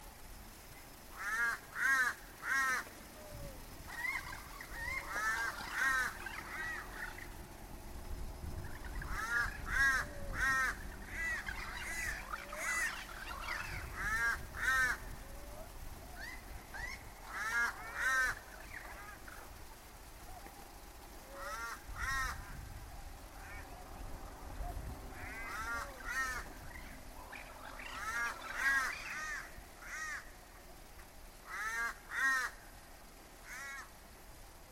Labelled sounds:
Cuban Palm Crow (Corvus minutus)
- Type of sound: call
- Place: 3km south of Najasa, Camaguey, Cuba
- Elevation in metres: 123
- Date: 2010-12-07 17:54
- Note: perched calls